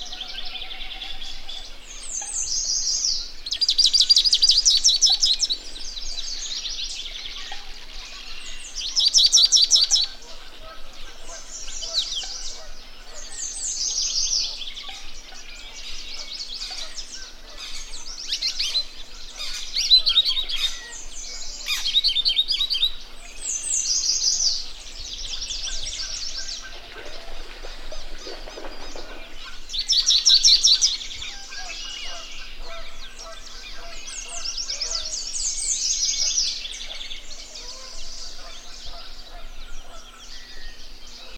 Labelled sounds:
American Goldfinch (Spinus tristis)
- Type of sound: song